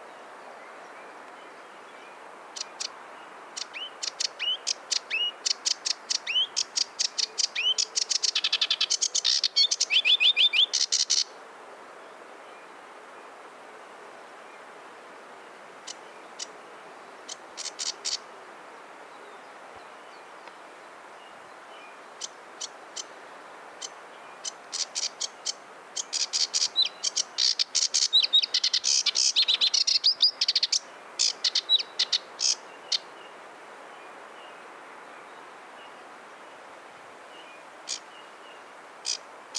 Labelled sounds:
Sedge Warbler (Acrocephalus schoenobaenus)
- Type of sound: song